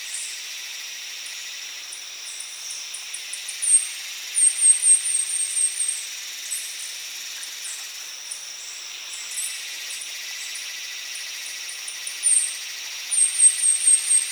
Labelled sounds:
Dotted Tanager (Ixothraupis varia)